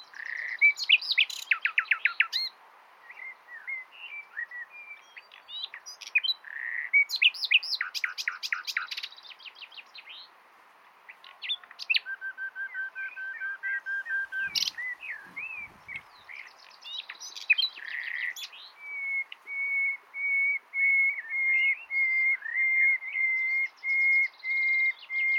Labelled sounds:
Common Nightingale (Luscinia megarhynchos)
- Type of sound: song